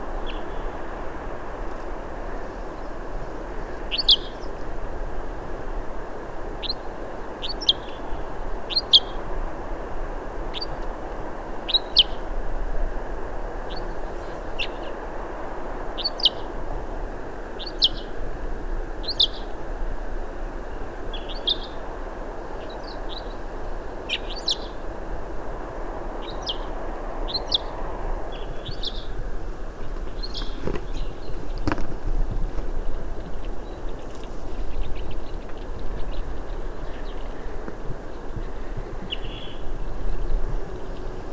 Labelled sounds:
Red Crossbill (Loxia curvirostra)
- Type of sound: call, flight call
- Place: Above Island Lake, Ruby Mountains, Elko County, Nevada, United States
- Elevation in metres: 3086
- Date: 2022-07-07 06:30
- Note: Birds calling from a White-bark Pine surrounded by a large boulder field with shrubs, grasses, and forbs. Recording was normalized and shortened at the beginning and end